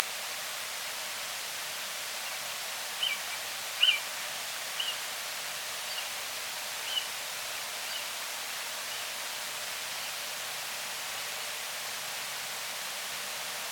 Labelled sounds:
Tawny Owl (Strix aluco)
- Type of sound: call
- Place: Saint-Gervais-en-Belin, Sarthe, Pays de la Loire, France
- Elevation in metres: 60
- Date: 2023-12-22 00:45
- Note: Audio processing • High-pass filter • Noise reduction • -3dB normalisation